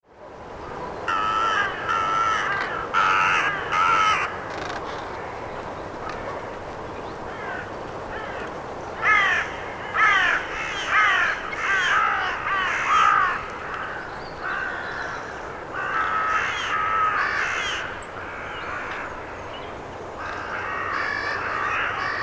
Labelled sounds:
Carrion Crow (Corvus corone)
- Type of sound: call
- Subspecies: corone
- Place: Sisalde, Ames, A Coruña, Galicia, Spain
- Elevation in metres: 30
- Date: 2021-11-20 09:30
- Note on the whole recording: Different harsh calls of a flock on a meadow illuminated for the first rays of the sun in a november coldy morning